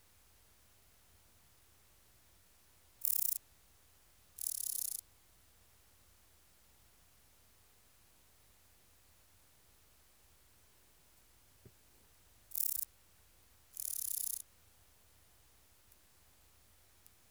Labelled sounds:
Omocestus haemorrhoidalis